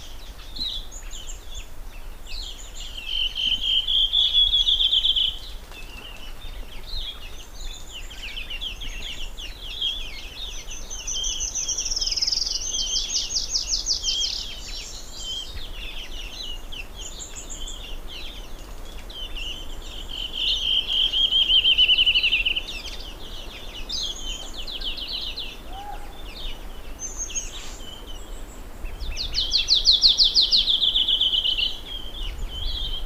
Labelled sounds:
Rand's Warbler (Randia pseudozosterops)
- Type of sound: song